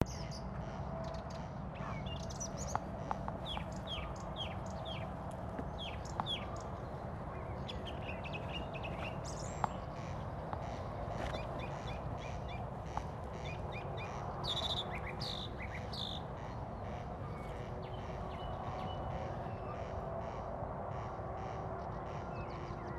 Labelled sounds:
Song Thrush (Turdus philomelos)
- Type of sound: song
- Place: Rozvadiv, Mykolaivs'kyi district, Lviv Oblast, Ukraine
- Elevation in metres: 240
- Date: 2020-05-25 21:00
- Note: river valley